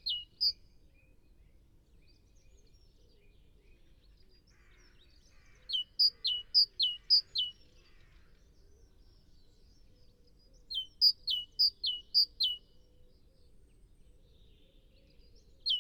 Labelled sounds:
Great Tit (Parus major)
- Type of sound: call